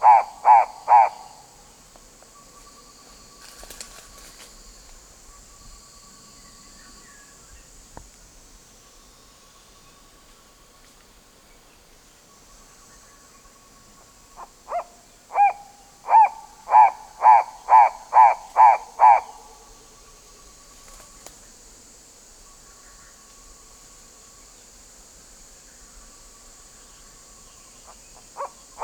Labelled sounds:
Fischer's Turaco (Tauraco fischeri)
- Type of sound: song